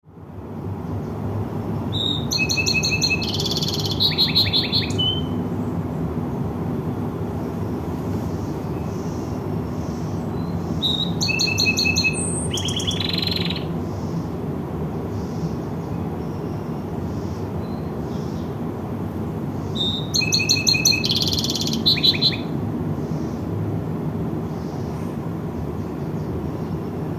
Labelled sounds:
Song Sparrow (Melospiza melodia)
- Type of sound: song
- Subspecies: mexicana
- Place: Álvaro Obregón, Ciudad de México, Mexico
- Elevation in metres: 2300
- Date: 2022-01-08 06:56